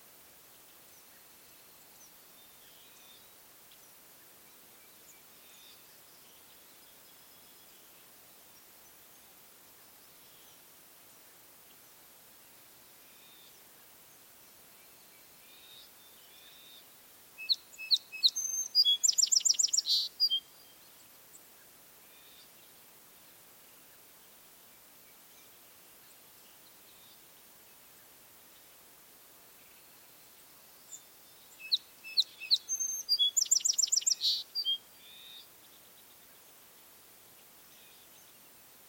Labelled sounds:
Song Sparrow (Melospiza melodia)
- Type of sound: song